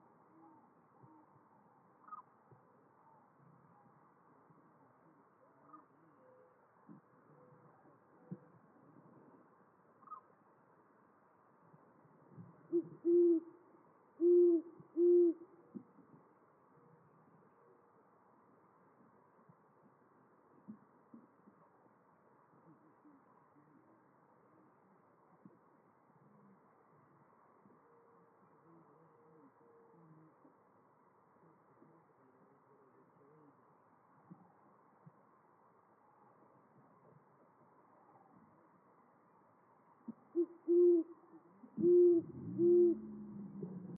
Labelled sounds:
Great Horned Owl (Bubo virginianus)